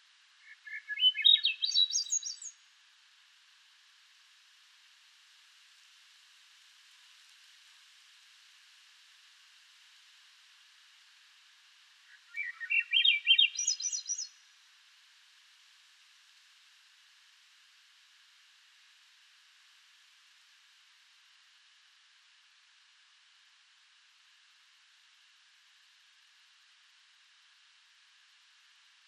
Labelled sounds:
Swainson's Thrush (Catharus ustulatus)
- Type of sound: song